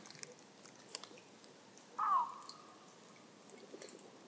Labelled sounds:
Eurasian Bittern (Botaurus stellaris)
- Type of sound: nocturnal flight call
- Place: Gmina Urszulin (near Wólka Wytycka), Włodawa County, Lublin Voivodeship, Poland
- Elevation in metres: 170
- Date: 2024-03-22 00:30